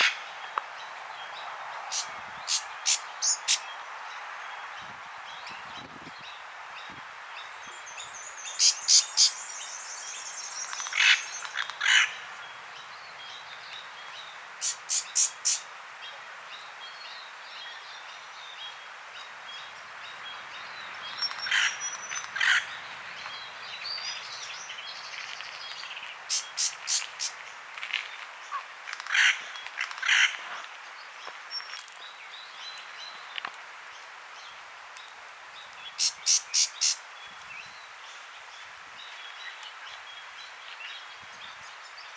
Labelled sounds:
Tasmanian Thornbill (Acanthiza ewingii)
- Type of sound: call
- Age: adult
- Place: Seven Mile Beach Coastal Reserve (near Seven Mile Beach), City of Clarence, Tasmania, Australia
- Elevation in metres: 0
- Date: 2022-11-24 13:30
- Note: Natural vocalizations from single individual in bushes